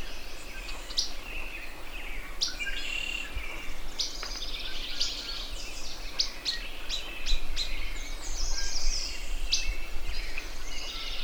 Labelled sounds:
Least Flycatcher (Empidonax minimus)
- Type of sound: call